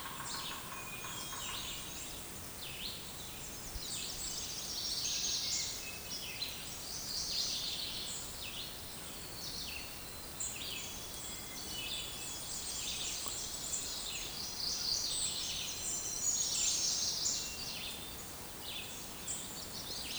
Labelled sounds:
Hermit Thrush (Catharus guttatus)
- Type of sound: song
- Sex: male
- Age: adult
- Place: Marais Des Carouges, Amherst, Les Laurentides, Quebec, Canada
- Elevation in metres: 280
- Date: 2023-07-05 07:31
- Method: in the hand